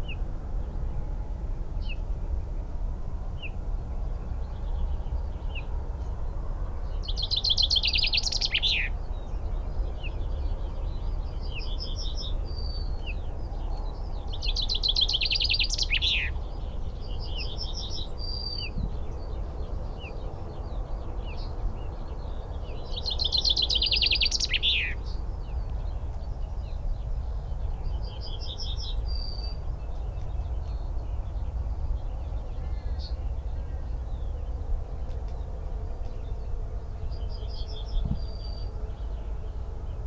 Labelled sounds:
Common Chaffinch (Fringilla coelebs)